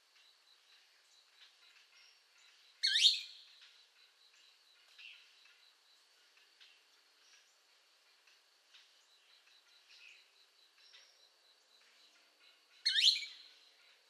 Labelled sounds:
Thick-billed Kingbird (Tyrannus crassirostris)
- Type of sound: call